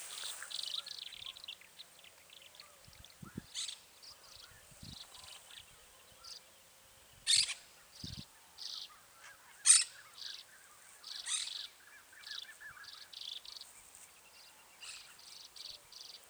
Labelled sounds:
White-rumped Swallow (Tachycineta leucorrhoa)
- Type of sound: subsong
- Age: adult
- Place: Barra do Quaraí, Rio Grande do Sul, Brazil
- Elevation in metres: 50
- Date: 2023-07-28